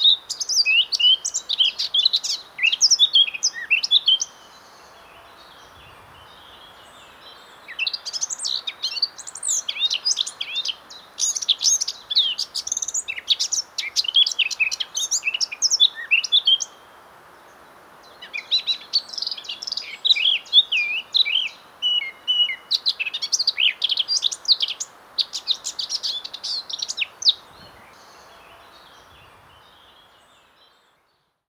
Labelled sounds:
Eurasian Blackcap (Sylvia atricapilla)